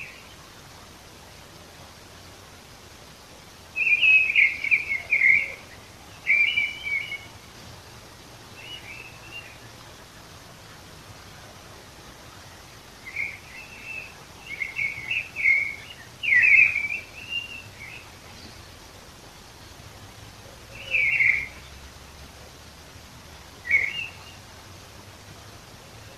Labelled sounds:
Eurasian Collared Dove (Streptopelia decaocto)